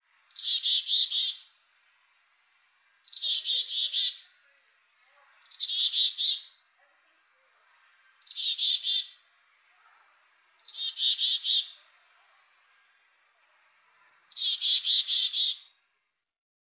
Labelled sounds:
Black-capped Chickadee (Poecile atricapillus)
- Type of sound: song
- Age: adult
- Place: Minden Hills (near Minden), Haliburton County, Ontario, Canada
- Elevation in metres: 260
- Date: 2018-07-24 06:00
- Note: Rode NT2. Main song, in forested area near cottages